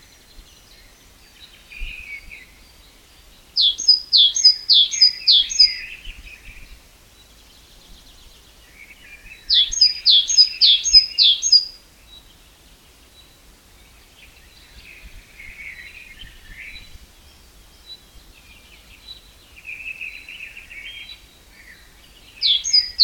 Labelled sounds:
Great Tit (Parus major)
- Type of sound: song